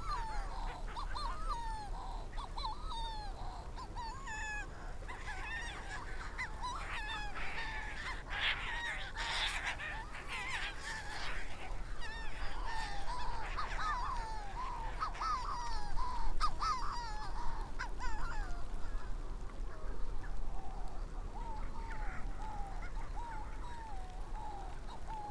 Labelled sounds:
Manx Shearwater (Puffinus puffinus)
- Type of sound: call